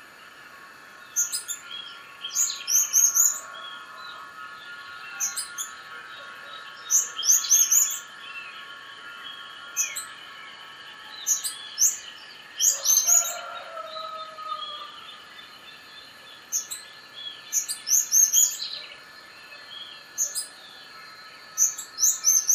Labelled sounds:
Crowned Slaty Flycatcher (Griseotyrannus aurantioatrocristatus)
- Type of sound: song